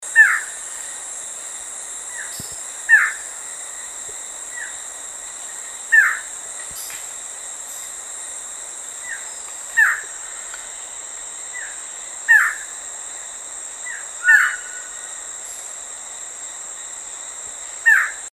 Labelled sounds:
Mouse-colored Antshrike (Thamnophilus murinus)
- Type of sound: call
- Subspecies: murinus
- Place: Guyana Trail, Bolívar, Venezuela
- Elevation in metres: 170
- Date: 2009-03-24